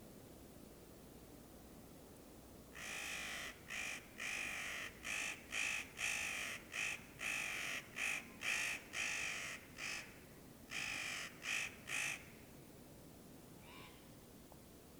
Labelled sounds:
Spotted Nutcracker (Nucifraga caryocatactes)
- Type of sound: call
- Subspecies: caryocatactes
- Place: Elkšņi, Elkšņu pagasts, Viesīte Municipality, Latvia
- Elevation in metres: 110
- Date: 2021-03-06 09:20